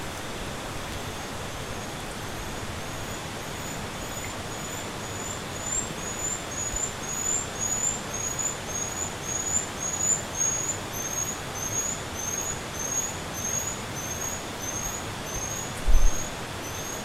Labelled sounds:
Moustached Puffbird (Malacoptila mystacalis)
- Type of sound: song
- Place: SFF Otun-Quimbaya, Risaralda, Colombia
- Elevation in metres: 1900
- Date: 2018-03-30 10:03